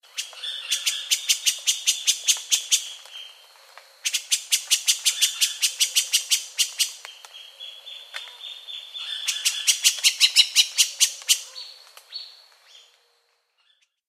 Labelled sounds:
Red-crowned Ant Tanager (Habia rubica)
- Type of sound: call
- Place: Reserva Ecológica de Guapi Açu (REGUA), RJ, Brazil
- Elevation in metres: 30
- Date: 2015-09-06 08:00
- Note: same ind. as XC278066